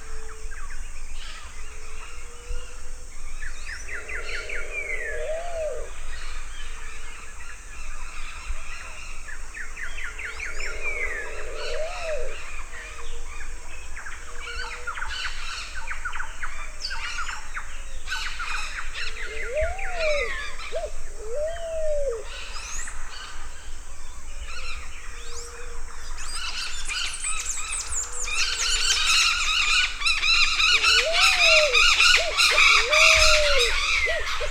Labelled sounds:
Pale-vented Pigeon (Patagioenas cayennensis)
- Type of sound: song